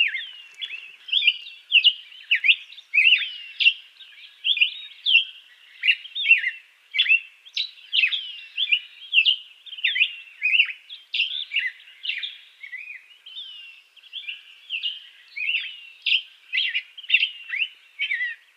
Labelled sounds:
Black-headed Grosbeak (Pheucticus melanocephalus)
- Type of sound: dawn song